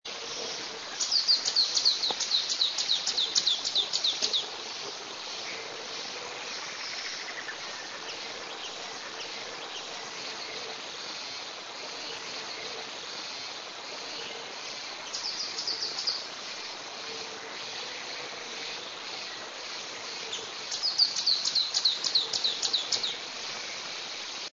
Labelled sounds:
Orange-bellied Antwren (Terenura sicki)
- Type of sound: song
- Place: Mata do Estado, São Vicente Férrer, Pernambuco, Brazil
- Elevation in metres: 525
- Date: 2009-03-20 07:00